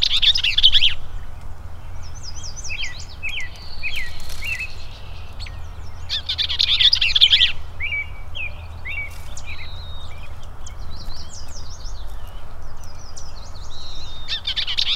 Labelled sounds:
Bell's Vireo (Vireo bellii)
- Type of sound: song